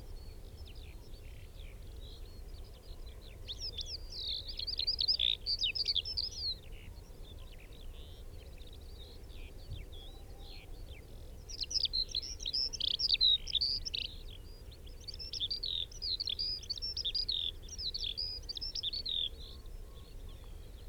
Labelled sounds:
Eurasian Skylark (Alauda arvensis)
- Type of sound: song